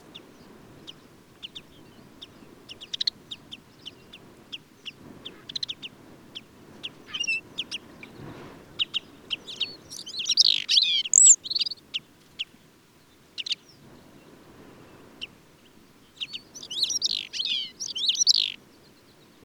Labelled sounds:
Lapland Longspur (Calcarius lapponicus)